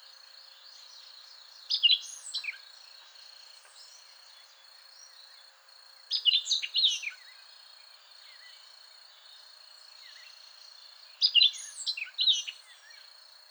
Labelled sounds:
Orange-billed Nightingale-Thrush (Catharus aurantiirostris)
- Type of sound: song
- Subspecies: melpomene
- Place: Аројо Секо, Xico, Veracruz, Mexico
- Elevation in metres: 1400
- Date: 2023-07-12 06:36